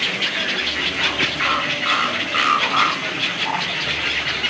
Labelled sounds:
Black-headed Heron (Ardea melanocephala)
- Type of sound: call
- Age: adult
- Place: West Kolwa (near Kisumu), Kisumu Central, Kisumu County, Kenya
- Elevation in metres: 1100
- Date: 2023-06-06 16:00